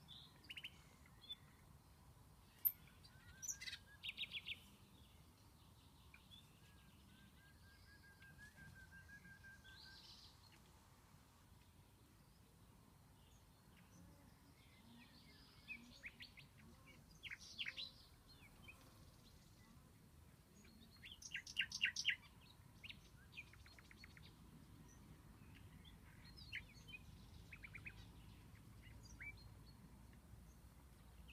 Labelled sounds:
Common Nightingale (Luscinia megarhynchos)
- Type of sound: song